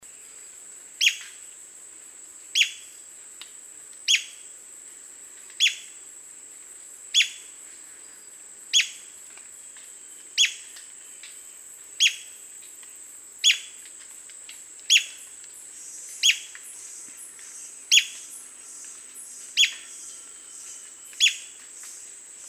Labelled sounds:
White-crested Spadebill (Platyrinchus platyrhynchos)
- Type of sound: call
- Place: Cristalino Jungle Lodge, MT, Brazil
- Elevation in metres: 260
- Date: 2003-11-27 08:46
- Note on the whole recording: Terra firme forest. Two birds vocalising